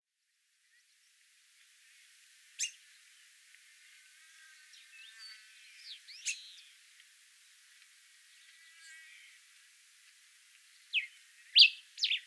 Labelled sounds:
Diuca Finch (Diuca diuca)
- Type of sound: call, song
- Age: adult
- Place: Cerro Manquehue, Chile
- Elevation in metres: 1500
- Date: 2020-09-15 11:30